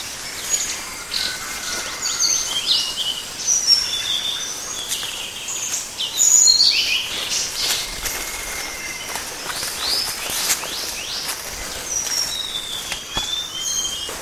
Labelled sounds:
Hainan Blue Flycatcher (Cyornis hainanus)
- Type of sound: call, song
- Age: adult
- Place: Tmat Boey, Preah Vihear Province, Cambodia
- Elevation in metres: 70
- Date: 2016-03-14 16:00